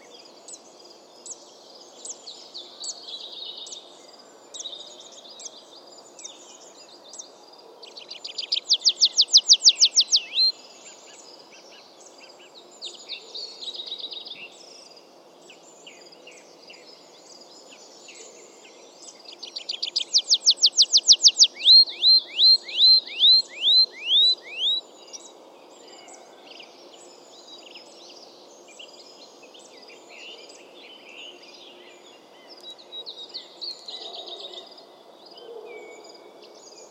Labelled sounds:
Tree Pipit (Anthus trivialis)
- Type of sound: song